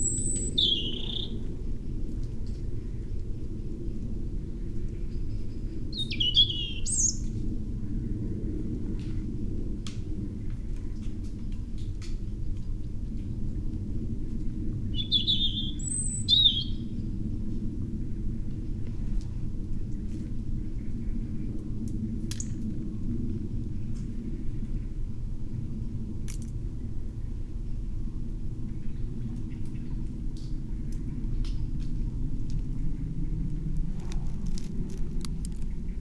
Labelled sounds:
European Robin (Erithacus rubecula)
- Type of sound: song